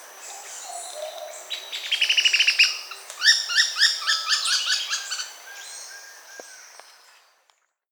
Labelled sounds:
Rufous-tailed Foliage-gleaner (Anabacerthia ruficaudata)
- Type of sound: call
- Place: Reserva Natural La Isla Escondida, Orito, Putumayo, Colombia
- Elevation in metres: 850
- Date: 2020-12-07 08:00